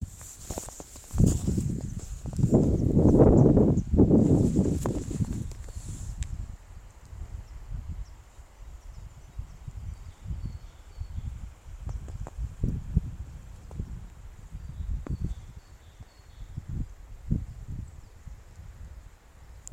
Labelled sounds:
Grey Wagtail (Motacilla cinerea)
- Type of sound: flight call
- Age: adult
- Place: Gmina Kęty (near Kęty), Oświęcim County, Lesser Poland Voivodeship, Poland
- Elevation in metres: 280
- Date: 2023-01-31 12:24
- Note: habitat: river bank